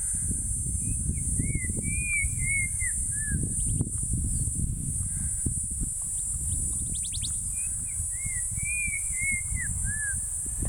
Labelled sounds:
Black-crowned Tchagra (Tchagra senegalus)
- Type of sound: call